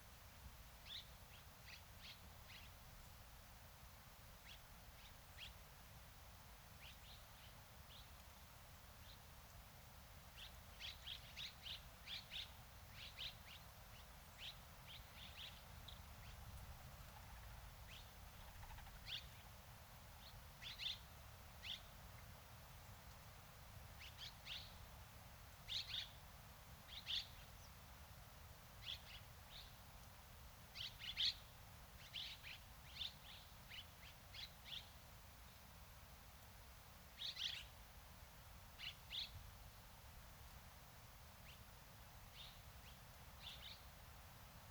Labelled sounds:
Red-rumped Swallow (Cecropis daurica)
- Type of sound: flight call